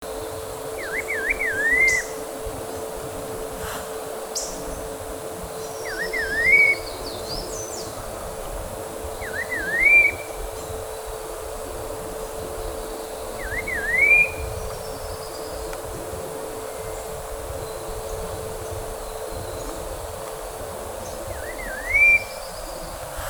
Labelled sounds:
Rufous-browed Peppershrike (Cyclarhis gujanensis)
- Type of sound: call
- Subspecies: ochrocephala
- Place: Monte Alegre, Telêmaco Borba, Paraná, Brazil
- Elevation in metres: 850
- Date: 2014-07-17 07:00